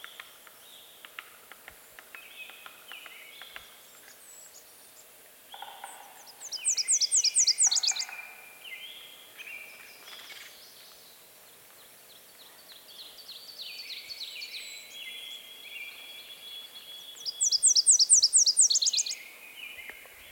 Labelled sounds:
Nashville Warbler (Leiothlypis ruficapilla)
- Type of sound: song